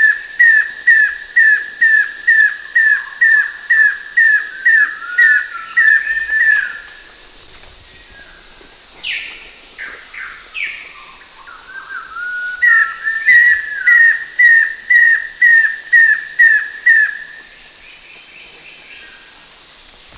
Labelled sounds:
Black-throated Wren-Babbler (Turdinus atrigularis)